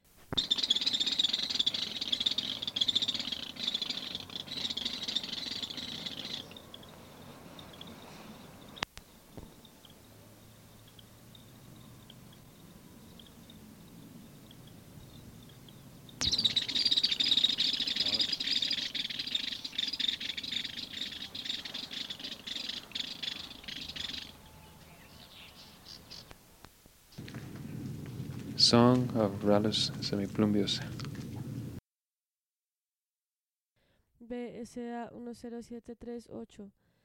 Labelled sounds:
Bogota Rail (Rallus semiplumbeus)
- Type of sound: song
- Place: Cundinamarca, Bogotá D.C., Parque La Florida, Colombia
- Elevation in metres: 2600
- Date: 1991-04-17